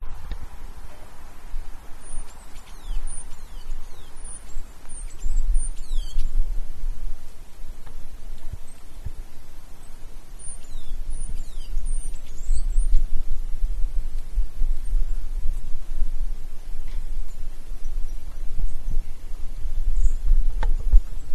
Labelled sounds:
Great Tit (Parus major)
- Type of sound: call
- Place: Cérilly, Allier, Auvergne-Rhône-Alpes, France
- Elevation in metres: 300
- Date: 2016-12-19 15:00